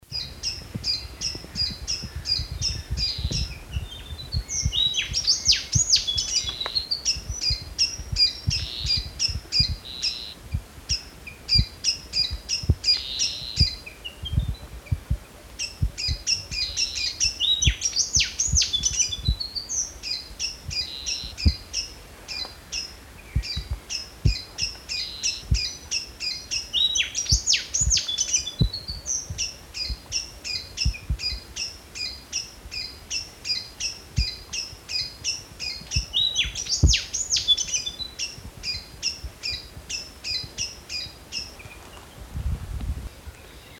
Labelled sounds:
Black Fantail (Rhipidura atra)
- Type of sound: song
- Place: 7 corners, near Tari Gap, Southern Highlands, Papua New Guinea
- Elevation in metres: 2680
- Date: 2006-12-25 06:40
- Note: Tape ref. B 33-41